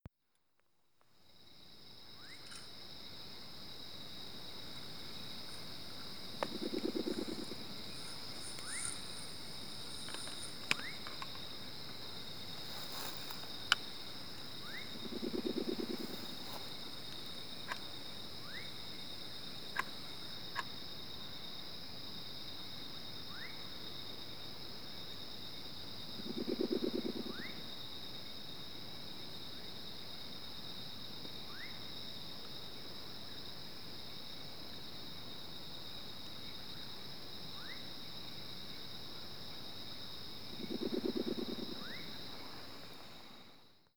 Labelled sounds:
Tawny-browed Owl (Pulsatrix koeniswaldiana)
- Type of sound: song
- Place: Tacuaruzú, Misiónes, Argentina
- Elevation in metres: 170
- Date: 2016-11-11 23:00
- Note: Individuo registrado en un remamente selvático aledaño al camino entre las localidades de profundidad y Tacuaruzú. Se observo únicamente al macho